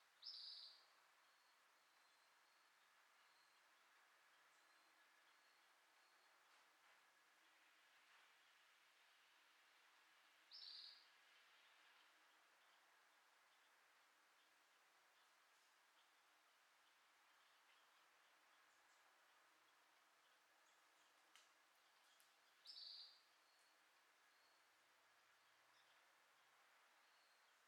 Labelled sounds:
Tropical Kingbird (Tyrannus melancholicus)
- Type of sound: Dawn song